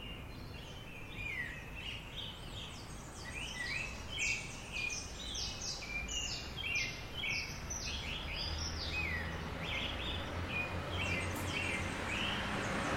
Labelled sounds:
Black-billed Thrush (Turdus ignobilis)
- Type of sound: dawn song